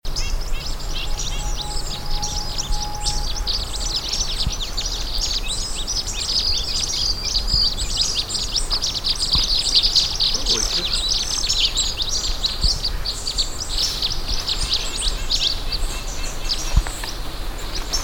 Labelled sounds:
Red Crossbill (Loxia curvirostra)
- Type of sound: flight call, song
- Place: Rocky Point Bird Observatory, Metchosin, Vancouver Island, BC, Canada
- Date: 2012-07-26 08:39